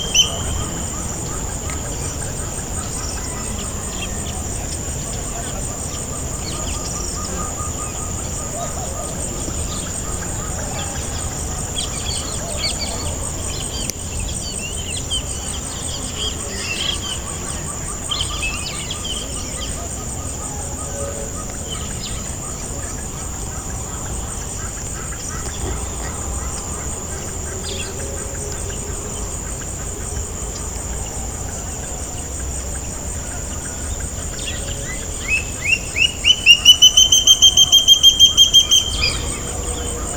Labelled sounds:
Gabar Goshawk (Micronisus gabar)